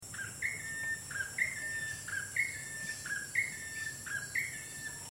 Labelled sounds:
Rufous-tailed Tailorbird (Orthotomus sericeus)
- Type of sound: song
- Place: Rainforest Discovery Center, Forest Trail, Sepilok, Sandakan, Sabah, Malaysia
- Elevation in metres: 20
- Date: 2014-06-20 07:40